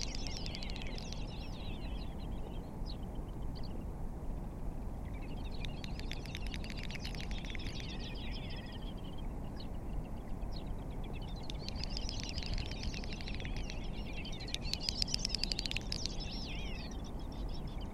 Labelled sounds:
Great Snipe (Gallinago media)